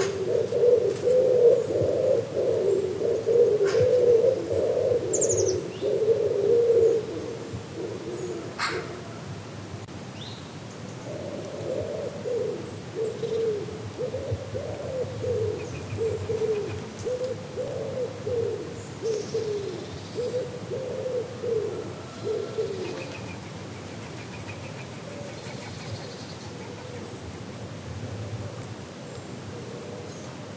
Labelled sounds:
Common Wood Pigeon (Columba palumbus)
- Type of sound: song